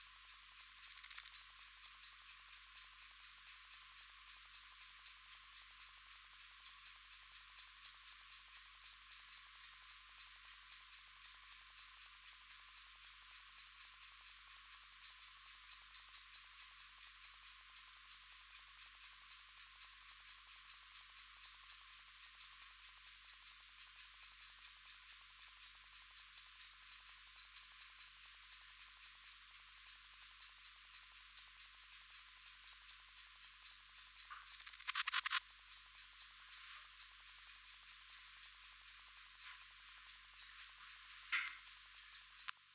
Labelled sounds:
Uromenus maroccanus
- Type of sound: calling song